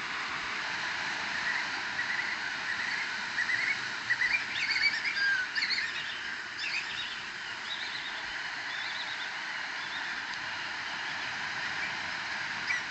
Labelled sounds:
Barolo Shearwater (Puffinus baroli)